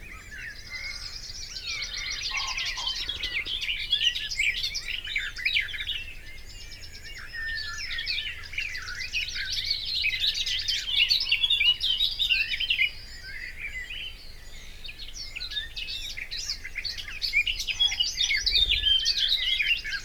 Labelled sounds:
Garden Warbler (Sylvia borin)
- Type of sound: song